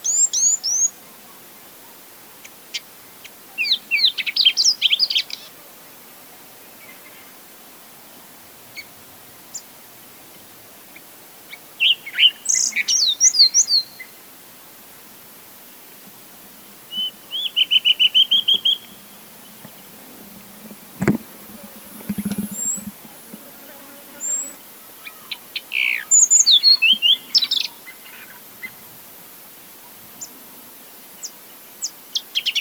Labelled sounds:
Sabota Lark (Calendulauda sabota)
- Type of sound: song
- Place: Bushwillow Estate, Vaalkop Dam Nature Reserve, near Beestekraal, North West, South Africa
- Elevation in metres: 1000
- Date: 2015-12-23 09:00
- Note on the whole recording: Incredible mimicry. In sequence: Jameson's Firefinch, Blue Waxbill, African Pipit, Southern Masked Weaver, Rattling Cisticola, Barn Swallow, Kurrichane Thrush, Gabar Goshawk, Pied Kingfisher, Marico Sunbird, African Quailfinch, White-faced Whistling Duck, Chestnut-vented Warbler, Red-breasted Swallow, Helmeted Guineafowl, Coqui Francolin, Brown-hooded Kingfisher, Groundscraper Thrush, White-winged Widowbird, Southern Grey-headed Sparrow. And probably just as many that I missed!